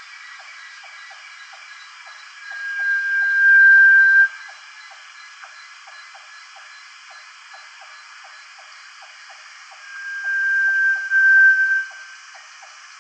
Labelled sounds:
Rail-babbler (Eupetes macrocerus)
- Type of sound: song